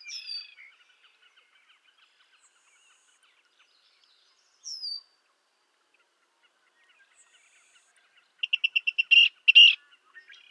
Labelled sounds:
Virginia Rail (Rallus limicola)
- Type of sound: call